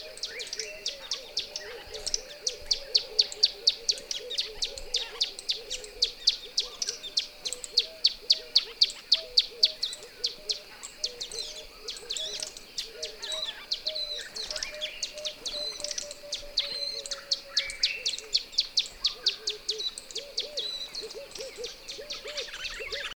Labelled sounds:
Tawny-flanked Prinia (Prinia subflava)
- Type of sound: call